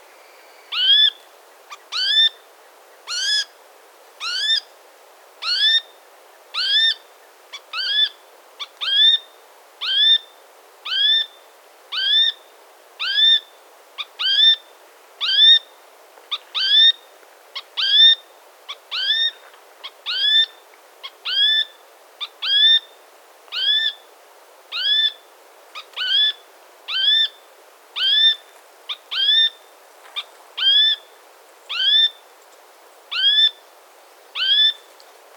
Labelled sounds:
Rufous Spinetail (Synallaxis unirufa)
- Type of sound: song